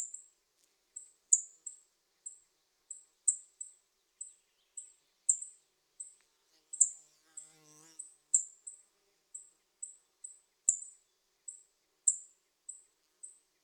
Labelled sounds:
Rustic Bunting (Emberiza rustica)